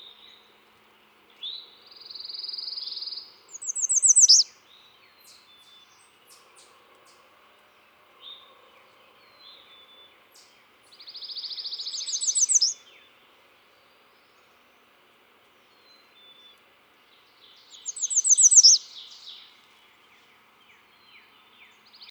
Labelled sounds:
American Redstart (Setophaga ruticilla)
- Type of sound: song